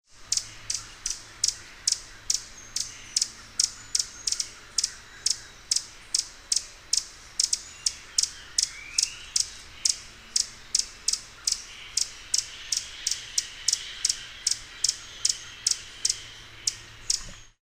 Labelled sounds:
Violet Sabrewing (Campylopterus hemileucurus)
- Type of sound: call
- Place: RNP Los Tarrales, Suchitepéquez, Guatemala
- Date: 2024-02-11 06:00